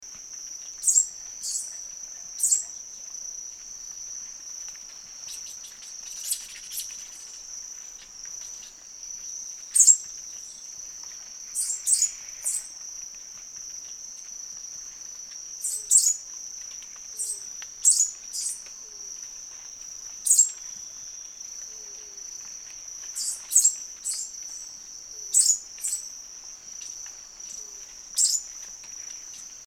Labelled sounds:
Pirre Warbler (Basileuterus ignotus)
- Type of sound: call
- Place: Cerro Pirre, northwestern slope upper camp, Darien, Panama
- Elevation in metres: 1100
- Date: 2013-03-21 10:00
- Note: calls in response to playback from a pair of birds moving at mid-level through dense, somewhat stunted ridge top forest. The call type starting at 0:05 was heard only twice, and was given when the birds flew from one perch to another